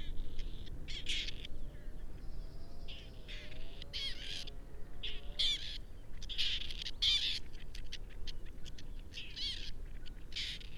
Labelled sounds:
Grey Partridge (Perdix perdix)